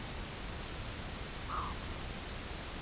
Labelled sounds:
Eurasian Bittern (Botaurus stellaris)
- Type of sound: call, flight call, nocturnal flight call
- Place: Filey, North Yorkshire, England, United Kingdom
- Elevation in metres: 40
- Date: 2021-07-02 01:23
- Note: Two calls at 0123hrs; the second consecutive July Bittern here and third overall!